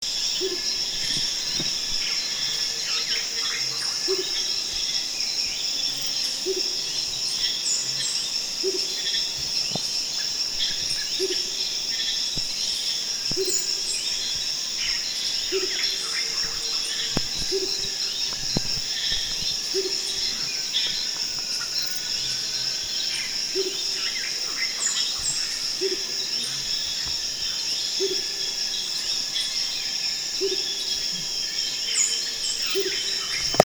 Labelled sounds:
Rufous Motmot (Baryphthengus martii)
- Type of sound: song
- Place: Cujubim, Rondônia, Brazil
- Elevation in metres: 110
- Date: 2014-11-04 06:00
- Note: FCF01125 - Fonoteca Casa da Floresta